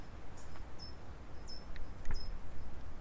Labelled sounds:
Short-toed Treecreeper (Certhia brachydactyla)
- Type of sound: call
- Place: Castell Vilanova d'Escornalbou, Spain
- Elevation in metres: 600
- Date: 2020-08-04 09:30